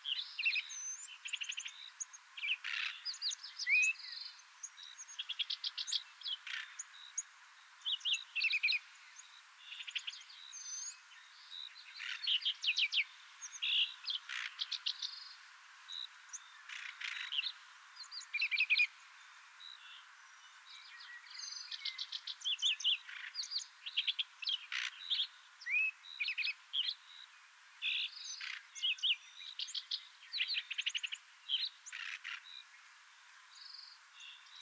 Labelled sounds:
Lark Sparrow (Chondestes grammacus)
- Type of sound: song